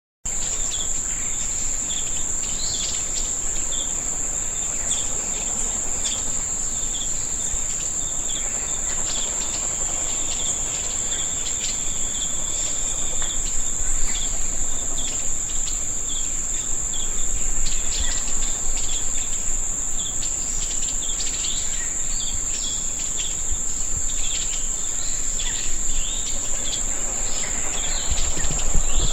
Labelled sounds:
Principe White-eye (Zosterops ficedulinus)
- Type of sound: song
- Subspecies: ficedulinus
- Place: Pico Mesa, Principe, Sao Tome
- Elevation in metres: 360
- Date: 2013-04-25 14:00
- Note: A flock was seen containing this species. It is decidedly rare and despite a pretty much well-forested island, I found it only once. It foraged high and low (to eye level) in primary forest